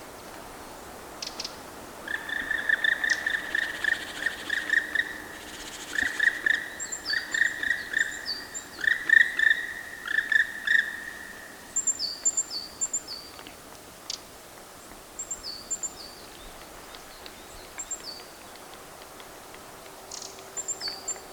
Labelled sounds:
Black Woodpecker (Dryocopus martius)